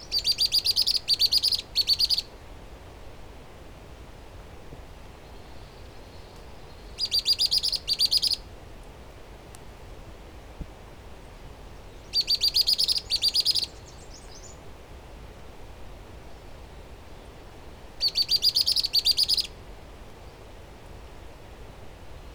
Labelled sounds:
Puna Thistletail (Asthenes helleri)
- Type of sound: song